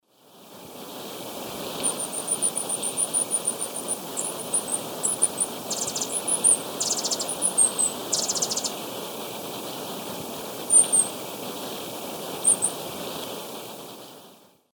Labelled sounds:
Ecuadorian Piedtail (Phlogophilus hemileucurus)
- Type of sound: call
- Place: Zamora-Chinchipe: Río Bombuscaro, Ecuador
- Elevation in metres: 1000